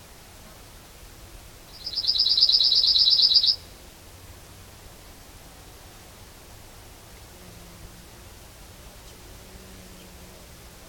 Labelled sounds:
Cirl Bunting (Emberiza cirlus)
- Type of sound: song